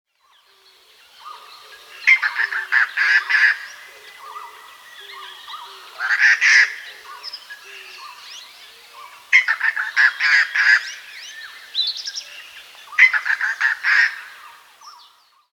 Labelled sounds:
Grey Treepie (Dendrocitta formosae)
- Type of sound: call
- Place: Mongar, Bhutan
- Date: 1998-04-20